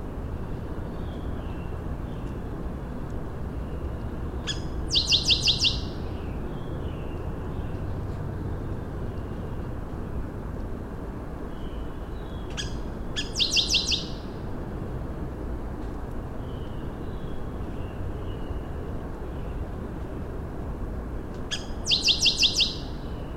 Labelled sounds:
Canyon Towhee (Melozone fusca)
- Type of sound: song